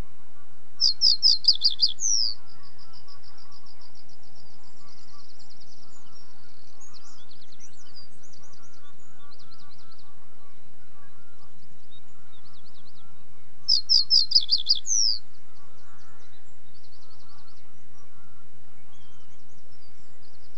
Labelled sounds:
Common Reed Bunting (Emberiza schoeniclus)
- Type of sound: song